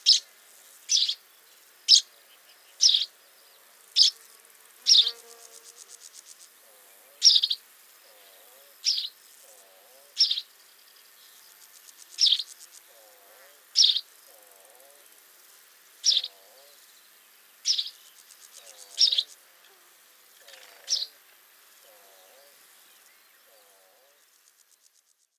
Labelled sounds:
Eurasian Tree Sparrow (Passer montanus)
- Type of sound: call